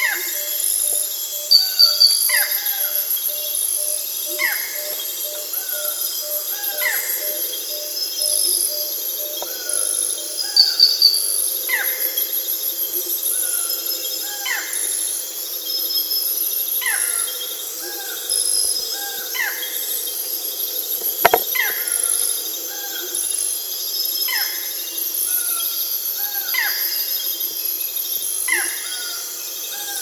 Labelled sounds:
Barred Forest Falcon (Micrastur ruficollis)
- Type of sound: song